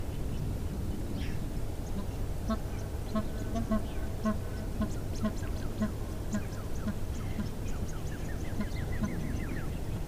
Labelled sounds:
Common Shelduck (Tadorna tadorna)
- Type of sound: call
- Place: 's-Gravenzande, Westland, Zuid-Holland, Netherlands
- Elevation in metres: 0
- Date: 2021-06-12 07:42